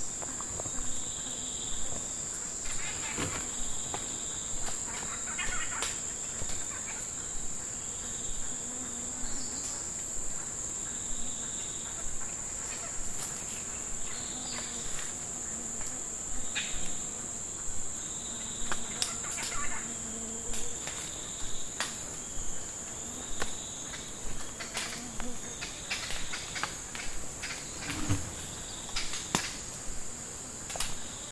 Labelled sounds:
Swamp Palm Bulbul (Thescelocichla leucopleura)
- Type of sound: song